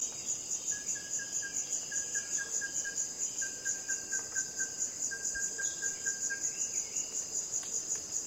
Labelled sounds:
Yellow-throated Tinkerbird (Pogoniulus subsulphureus)
- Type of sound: song
- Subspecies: chrysopygus
- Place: Parc National du Banco, Ivory Coast
- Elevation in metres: 30
- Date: 2016-02-19 08:30